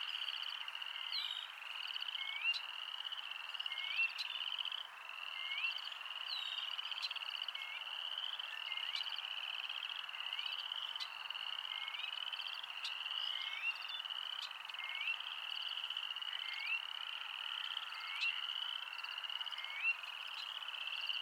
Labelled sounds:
Sora (Porzana carolina)
- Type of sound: song